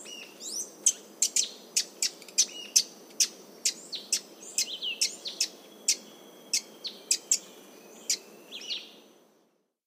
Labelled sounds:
Orange-eyed Thornbird (Phacellodomus erythrophthalmus)
- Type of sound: call
- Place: 6km north of Perequê, RJ, Brazil
- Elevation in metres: 20
- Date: 2015-12-10 11:10